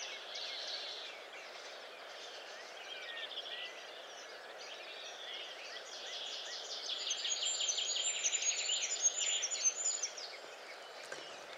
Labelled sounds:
Goldcrest (Regulus regulus)
- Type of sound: song